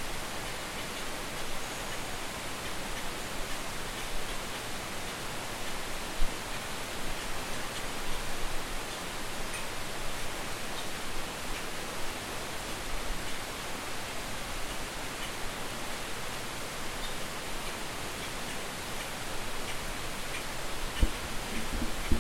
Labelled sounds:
Red-bellied Grackle (Hypopyrrhus pyrohypogaster)
- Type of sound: call
- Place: La Estrella, Antioquia, Colombia
- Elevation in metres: 2100
- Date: 2017-07-05 16:00
- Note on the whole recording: Same flock as XC46569, but in a different location in the forest in this case near to the edge foraging on fruiting trees on canopy